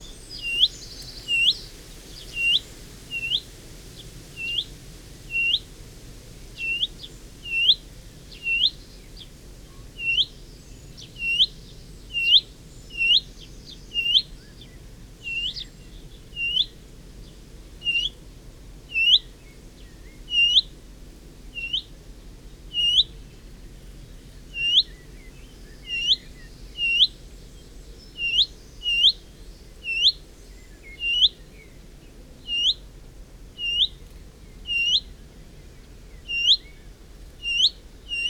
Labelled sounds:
Willow Warbler (Phylloscopus trochilus)
- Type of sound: call
- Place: Ryedale District (near West Lutton), North Yorkshire, England, United Kingdom
- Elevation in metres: 100
- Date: 2016-06-30 06:33